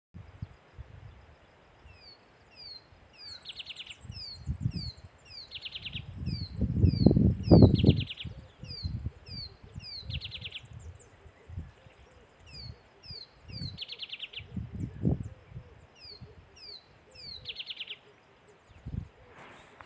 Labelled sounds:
Rattling Cisticola (Cisticola chiniana)
- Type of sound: song
- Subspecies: ukamba
- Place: Osoit, oloitoktok, Kenya
- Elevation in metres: 1400
- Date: 2020-02-04
- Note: presumed to be race ukamba